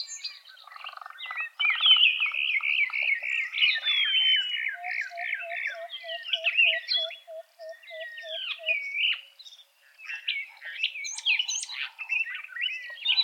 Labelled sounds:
Brown-crowned Tchagra (Tchagra australis)
- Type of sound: call
- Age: adult
- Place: City of Matlosana, Southern DC, North West, South Africa
- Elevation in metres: 1500
- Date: 2020-10-03 05:30
- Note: Bird calling from tall koppie with thorn trees